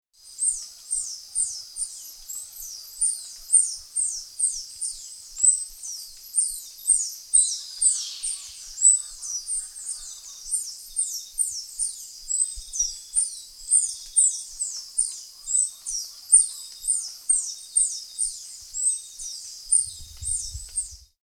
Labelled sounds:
Black-throated Hermit (Phaethornis atrimentalis)
- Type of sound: lek
- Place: Allpahuayo - Mishana Reserve, Loreto, Peru
- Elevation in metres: 120
- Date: 2010-07-19 07:00